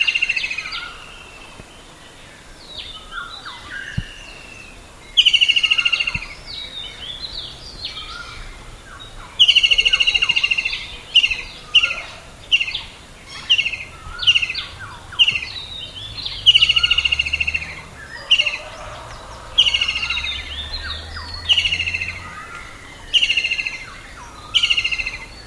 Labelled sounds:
White-throated Kingfisher (Halcyon smyrnensis)
- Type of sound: call